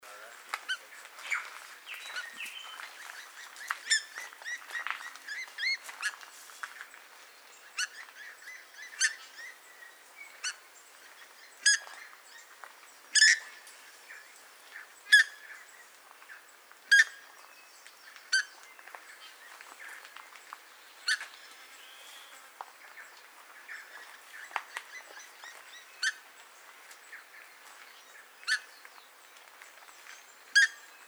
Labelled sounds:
Australasian Swamphen (Porphyrio melanotus)
- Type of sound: call
- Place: Tawharanui Regional Park, Auckland, Auckland, New Zealand
- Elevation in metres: 20
- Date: 2015-11-27 10:30
- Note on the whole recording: Alarm call (due to our presence, no doubt) from one of a pair in grassy pasture edge by native bush